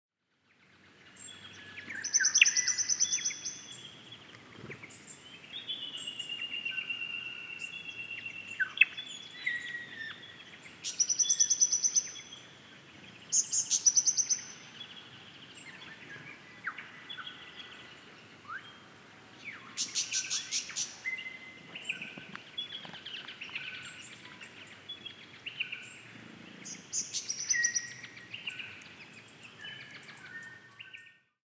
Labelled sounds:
Brown Thornbill (Acanthiza pusilla)
- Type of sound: call
- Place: Mummel Gulf National Park, New South Wales, Australia
- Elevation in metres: 1200
- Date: 2020-06-25 08:30